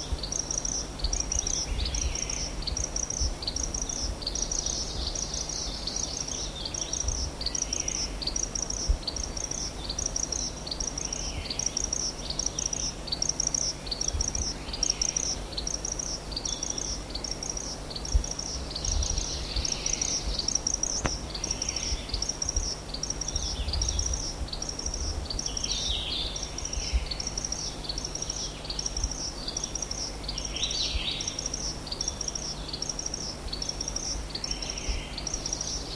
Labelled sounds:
Spotted Bush Warbler (Locustella thoracica)
- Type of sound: song